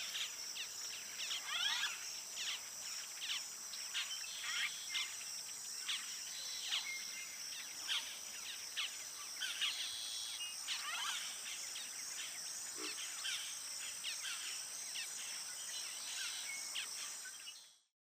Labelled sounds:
Smooth-billed Ani (Crotophaga ani)
- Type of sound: call